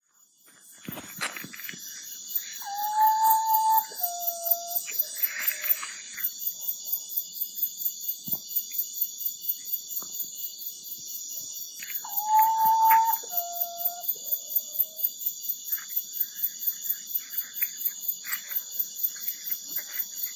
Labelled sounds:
Common Potoo (Nyctibius griseus)
- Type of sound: song
- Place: Peruíbe, Peruíbe, State of São Paulo, Brazil
- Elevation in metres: 10
- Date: 2023-11-10 20:30